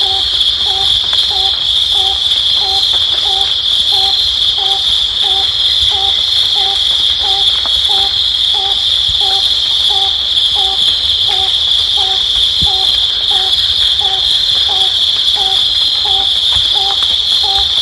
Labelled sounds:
Makira Owl (Athene roseoaxillaris)
- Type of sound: song